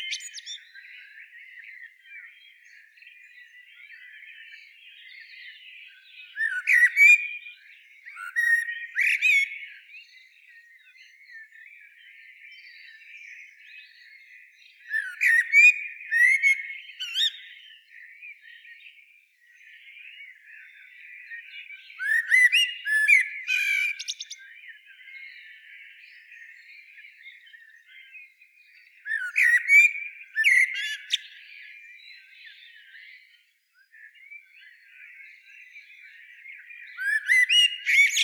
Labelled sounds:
Common Blackbird (Turdus merula)
- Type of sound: song